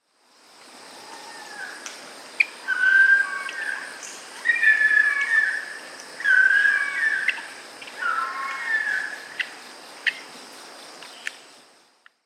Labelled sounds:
Lesser Fish Eagle (Haliaeetus humilis)
- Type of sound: song
- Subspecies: humilis
- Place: Sri Phang Nga National Park, Khura Buri, Chang Wat Phang-nga, Thailand
- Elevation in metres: 70
- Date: 2016-04-14 05:30